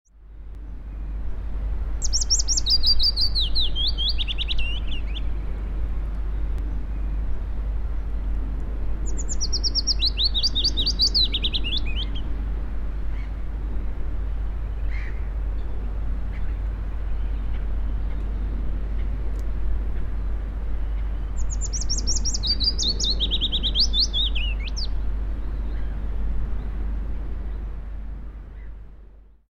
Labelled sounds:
Willow Warbler (Phylloscopus trochilus)
- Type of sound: song
- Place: Delta de la Dranse, Haute-Savoie, France
- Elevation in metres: 380
- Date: 2013-05-02